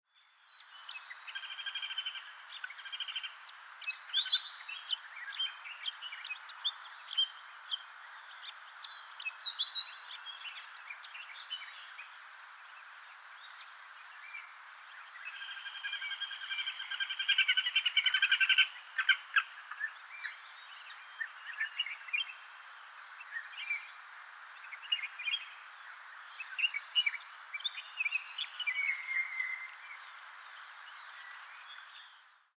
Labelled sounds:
Grey-headed Woodpecker (Picus canus)
- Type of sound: call
- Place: Heilongtan Park, Lijiang, Yunnan, China
- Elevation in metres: 2400
- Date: 2021-07-12 07:30